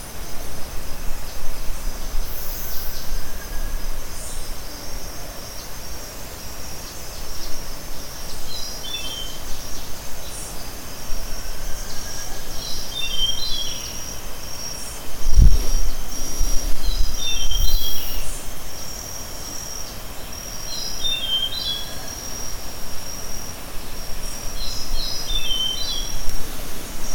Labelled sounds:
Black-headed Nightingale-Thrush (Catharus mexicanus)
- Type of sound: song
- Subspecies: fumosus
- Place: El Copal Reserve, Costa Rica
- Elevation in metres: 1000
- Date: 2020-03-11 16:30